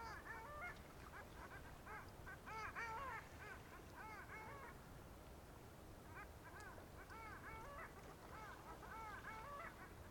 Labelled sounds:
Long-tailed Duck (Clangula hyemalis)